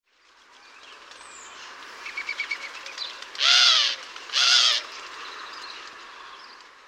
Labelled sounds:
Eurasian Collared Dove (Streptopelia decaocto)
- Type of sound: song
- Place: Norwich, United Kingdom
- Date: 2007-12-16